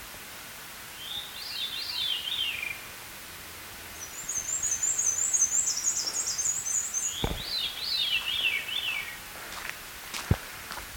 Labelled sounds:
Veery (Catharus fuscescens)
- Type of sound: song
- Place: Kidder Township (near ALBRIGHTSVLLE), Carbon County, Pennsylvania, United States
- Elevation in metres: 480
- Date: 2020-06-21 14:00
- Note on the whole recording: Hardwood Forest